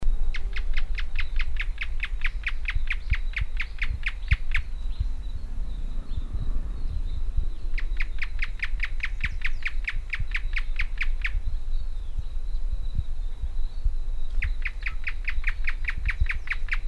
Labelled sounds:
Serra Antwren (Formicivora serrana)
- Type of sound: song
- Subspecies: serrana
- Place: Coronel Fabriciano, Coronel Fabriciano, Minas Gerais, Brazil
- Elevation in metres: 240
- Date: 2015-07-25 10:00